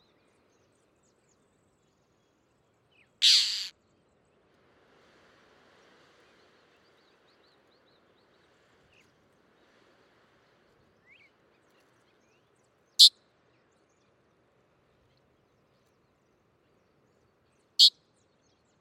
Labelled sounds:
Chalk-browed Mockingbird (Mimus saturninus)
- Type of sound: call